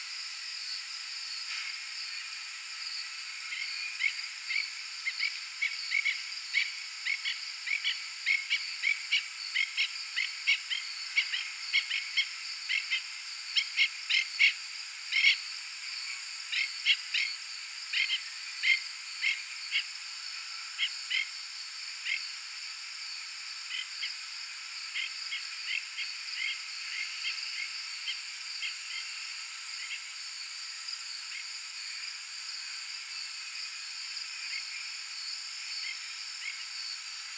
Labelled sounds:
Black-necked Stilt (Himantopus mexicanus)
- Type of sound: nocturnal flight call
- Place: Privanzas Los Mochis Ahome, Sinaloa, Mexico
- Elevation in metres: 10
- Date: 2019-08-09 21:00
- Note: 21 D mic